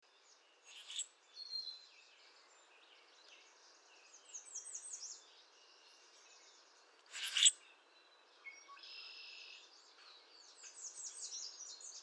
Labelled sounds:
Common Grackle (Quiscalus quiscula)
- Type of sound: call
- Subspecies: versicolor
- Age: adult
- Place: Tawas Point State Park (near East Tawas), Iosco County, Michigan, United States
- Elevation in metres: 180
- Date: 2023-05-18 06:17
- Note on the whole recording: quiet rasp-growls and clucks from a perched bird; interval shortened at 0:45, another call from a different neighboring bird